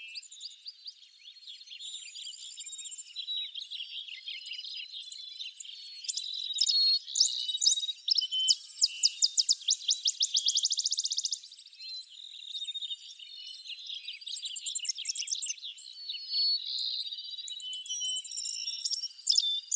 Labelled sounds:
Botteri's Sparrow (Peucaea botterii)
- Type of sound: dawn song